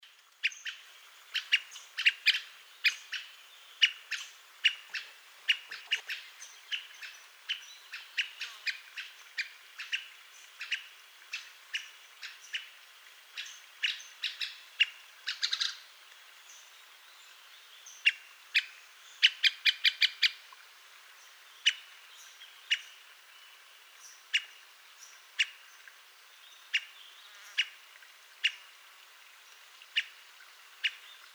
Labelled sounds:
American Three-toed Woodpecker (Picoides dorsalis)
- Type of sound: call
- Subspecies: fasciatus
- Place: Luyben Mainline Access Road, Liard Highway, British Columbia, Canada
- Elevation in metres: 500
- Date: 2014-06-15 16:56
- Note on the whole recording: two birds interacting (first recording of a series)